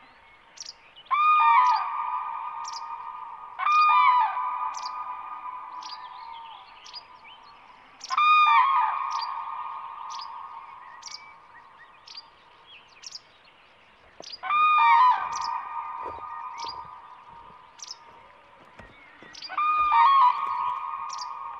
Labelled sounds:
Common Crane (Grus grus)
- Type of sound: call